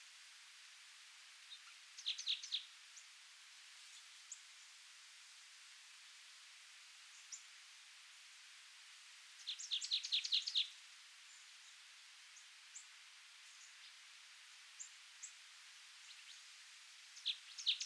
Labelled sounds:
Canyon Towhee (Melozone fusca)
- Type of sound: song